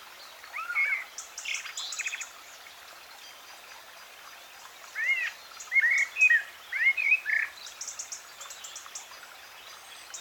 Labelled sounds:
Common Blackbird (Turdus merula)